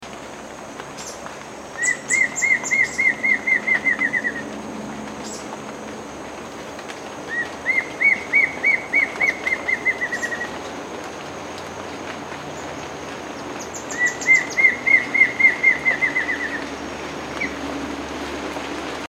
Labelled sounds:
Streak-crowned Antvireo (Dysithamnus striaticeps)
- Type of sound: song
- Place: Guápiles, Pococí, San José, Costa Rica
- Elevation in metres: 550
- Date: 2019-07-21 07:00